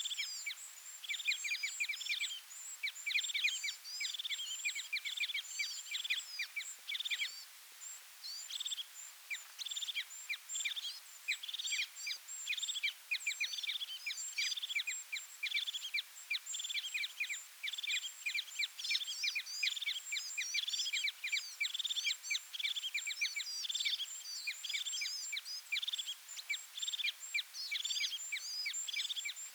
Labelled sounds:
Red Crossbill (Loxia curvirostra)